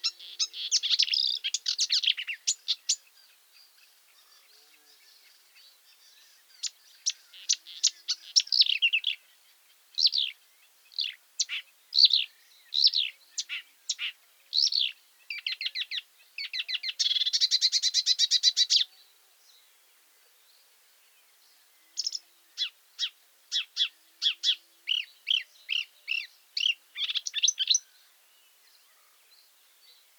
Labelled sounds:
Marsh Warbler (Acrocephalus palustris)
- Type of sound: song